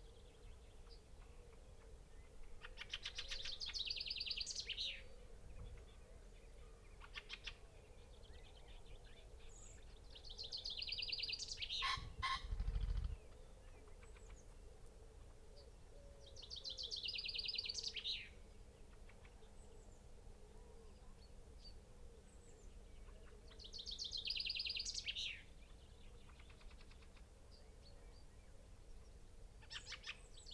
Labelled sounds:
Fieldfare (Turdus pilaris)